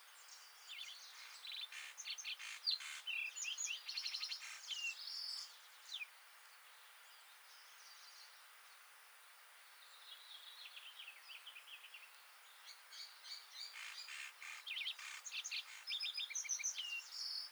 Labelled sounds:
Lark Sparrow (Chondestes grammacus)
- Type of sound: song